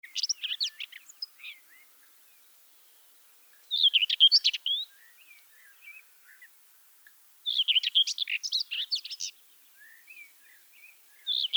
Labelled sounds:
Common Whitethroat (Curruca communis)
- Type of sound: song
- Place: Kiesgrube Thaining (near Vilgertshofen), Landsberg/Lech, Oberbayern, Bayern, Germany
- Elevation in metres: 700
- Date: 2018-05-01 08:42
- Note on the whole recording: same bird as in XC415218 bzw. XC415229. Imitation of a Common Greenshrank 00:40. Long soft phrases or subsong 01:41 ff